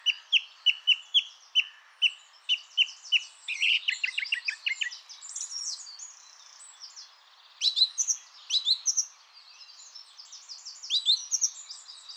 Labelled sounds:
Song Thrush (Turdus philomelos)
- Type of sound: song
- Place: Plélan-le-Grand, Ille-et-Vilaine, Bretagne, France
- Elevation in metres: 120
- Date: 2021-02-21 12:12